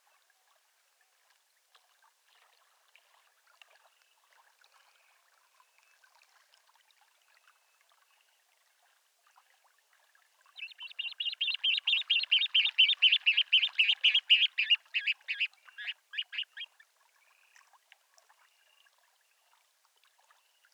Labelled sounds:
Western Grebe (Aechmophorus occidentalis)